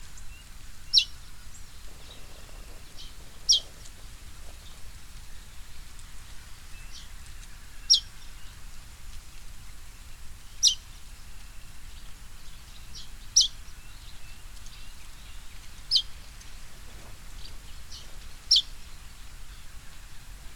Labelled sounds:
White-throated Seedeater (Sporophila albogularis)